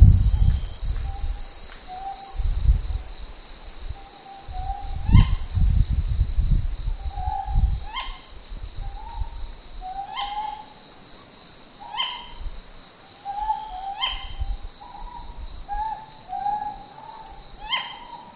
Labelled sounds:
Ryukyu Scops Owl (Otus elegans)
- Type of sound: song